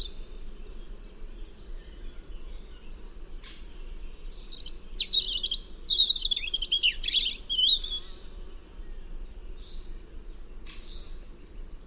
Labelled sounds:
European Robin (Erithacus rubecula)
- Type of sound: song